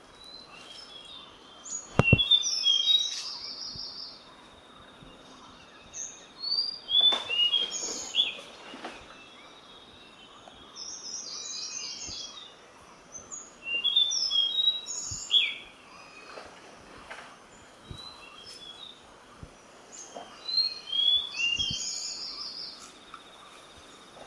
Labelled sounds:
Large Blue Flycatcher (Cyornis magnirostris)
- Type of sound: song
- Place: Between Udayak Pass & Hayuliang, Arunachal Pradesh, India
- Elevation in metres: 950
- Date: 2015-05-02 10:30
- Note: Three birds singing from their territories. In hillside bamboo stand